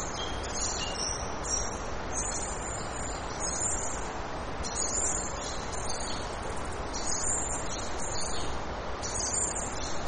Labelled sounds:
Ochre-breasted Tanager (Chlorothraupis stolzmanni)